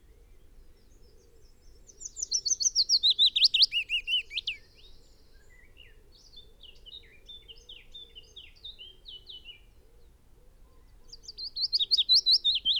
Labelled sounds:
Willow Warbler (Phylloscopus trochilus)
- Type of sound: song